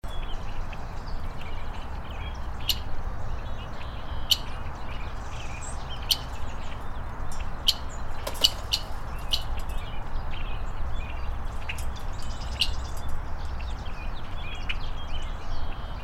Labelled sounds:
Red-winged Blackbird (Agelaius phoeniceus)
- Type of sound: call
- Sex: male
- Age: adult
- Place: Swan Lake, Victoria, Vancouver Island, BC, Canada
- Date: 2013-03-29 09:35